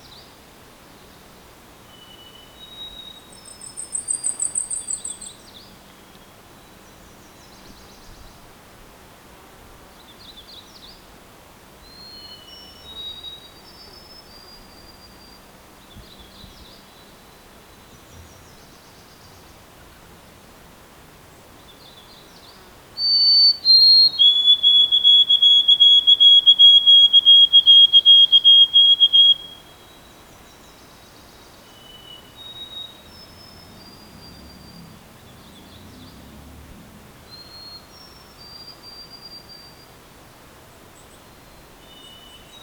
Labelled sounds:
Blackpoll Warbler (Setophaga striata)
- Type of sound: song